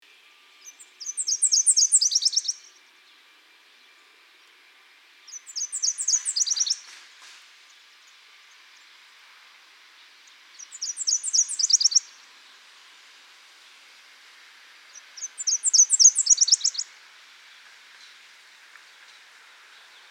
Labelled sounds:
Nashville Warbler (Leiothlypis ruficapilla)
- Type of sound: song
- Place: Bancroft Neighborhood, Minneapolis, Hennepin County, Minnesota, United States
- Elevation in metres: 260
- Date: 2015-05-15 10:00
- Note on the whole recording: Songs from a migrant in an oak tree in back yard. Some high-pass filtering to reduce urban noise